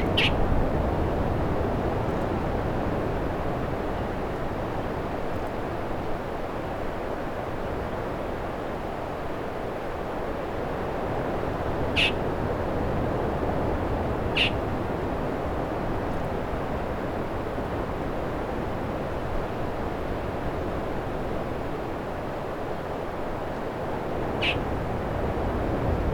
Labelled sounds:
Cook Reed Warbler (Acrocephalus kerearako)
- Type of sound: song